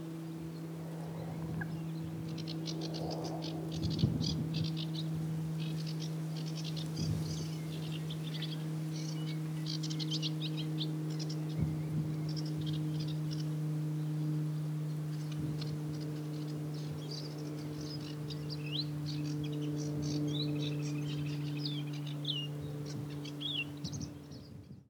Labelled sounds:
Sedge Warbler (Acrocephalus schoenobaenus)
- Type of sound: song